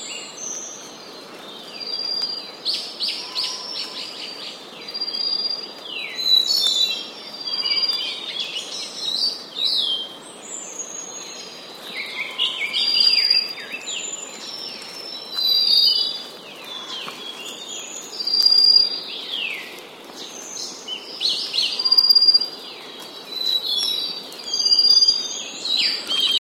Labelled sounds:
Taiwan Thrush (Turdus niveiceps)
- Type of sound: song